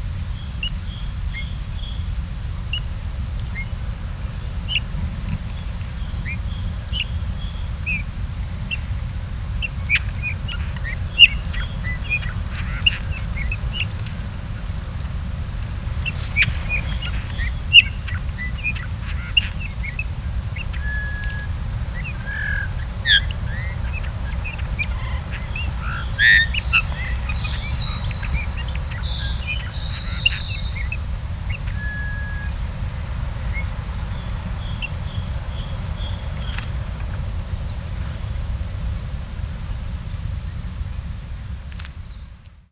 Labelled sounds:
Eurasian Bullfinch (Pyrrhula pyrrhula)